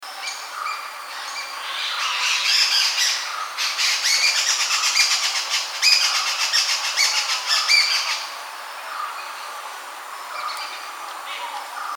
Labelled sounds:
Jungle Babbler (Argya striata)
- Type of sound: call
- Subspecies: somervillei
- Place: Thattekad Bird Sanctuary--Urulanthanni, Idukki County, Kerala, India
- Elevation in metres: 60
- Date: 2016-01-31 17:47